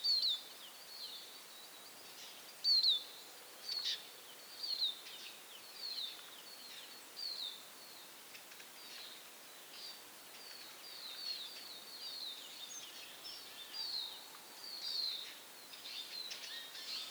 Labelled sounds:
Eurasian Siskin (Spinus spinus)